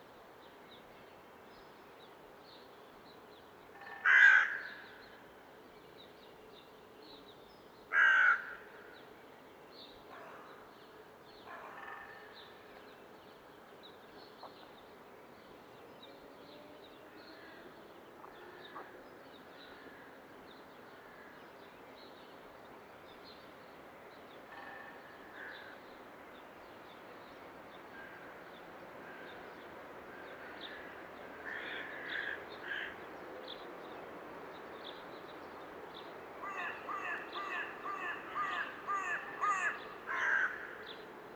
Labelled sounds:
Hooded Crow (Corvus cornix)
- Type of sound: call